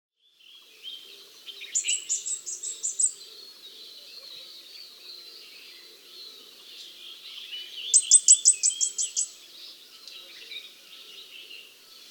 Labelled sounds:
Fire-breasted Flowerpecker (Dicaeum ignipectus)
- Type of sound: song
- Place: Sattal, Nainital, Uttarakhand, India
- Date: 2019-04-14 08:30